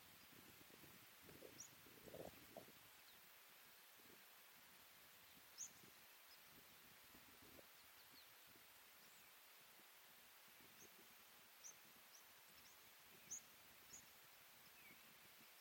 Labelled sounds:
Water Pipit (Anthus spinoletta)
- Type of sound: call
- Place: Naives-en-Blois, Meuse, Grand Est, France
- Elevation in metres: 280
- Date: 2018-12-31 14:30